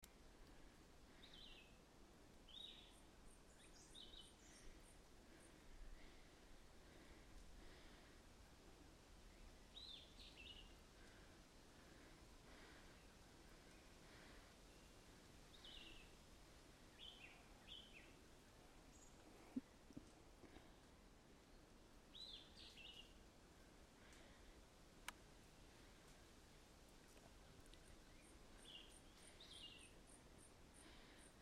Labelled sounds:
Yellow-legged Thrush (Turdus flavipes)
- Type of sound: song
- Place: Piracaia, São Paulo, Brazil
- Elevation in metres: 1100
- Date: 2014-10-14 05:30